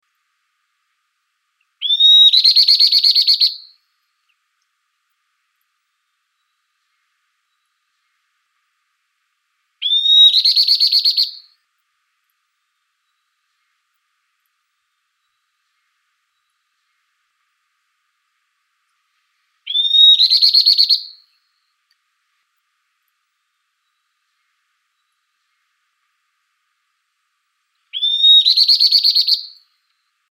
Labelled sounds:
Spot-necked Babbler (Stachyris strialata)
- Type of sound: song
- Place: Jianfengling Nature Reserve, Hainan Island, China
- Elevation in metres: 950
- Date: 2021-01-16 10:00